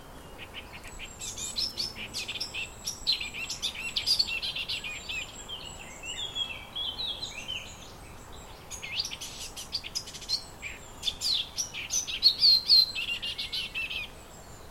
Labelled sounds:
Eurasian Blackcap (Sylvia atricapilla)
- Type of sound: aberrant, song
- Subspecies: atricapilla
- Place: Lánycsók, Mohács District, Baranya, Hungary
- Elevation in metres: 170
- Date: 2021-05-15 11:06